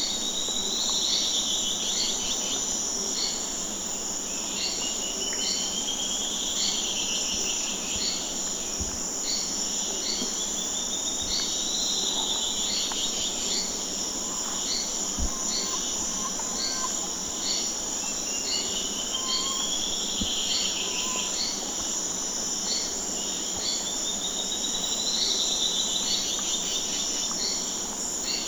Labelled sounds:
Band-tailed Antbird (Hypocnemoides maculicauda)
- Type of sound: song